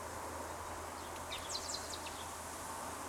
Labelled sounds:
Common Blackbird (Turdus merula)
- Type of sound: call
- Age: juvenile
- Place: Wijk bij Duurstede, Wijk bij Duurstede, Utrecht, Netherlands
- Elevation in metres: 4
- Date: 2020-05-29 16:36
- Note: Bird seen (juvenile), although hidden between leaves of a tree in a neighbouring backyard. Quite explosive calls, given at well spaced intervals (minutes). ID, see e.g. XC548442, XC548444, XC548445. Same bird as XC563096 and XC563098